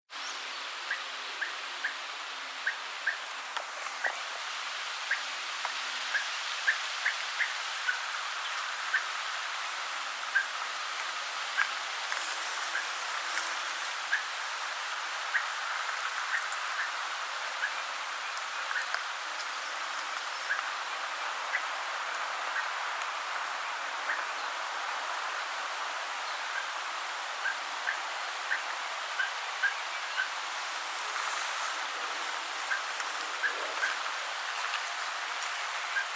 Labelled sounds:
Spotless Crake (Zapornia tabuensis)
- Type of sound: call
- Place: Tokaanu Old Wharf, Lake Taupo, New Zealand
- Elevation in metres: 360
- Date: 2018-11-26 16:30
- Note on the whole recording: Response to playback from two individuals, including popping sounds and a single rattle. From edge of 1m tall cattail marsh. Wind and airplane noise